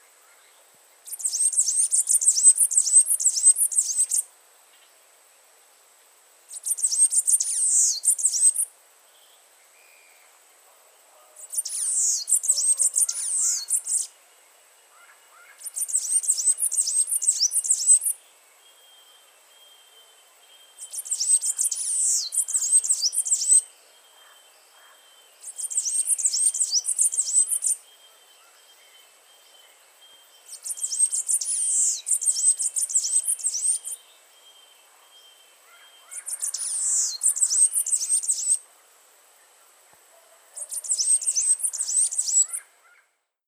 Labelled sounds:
Bananaquit (Coereba flaveola)
- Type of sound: song
- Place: Mana Dulce, Cundinamarca, Colombia
- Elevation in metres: 380
- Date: 2018-07-22 17:45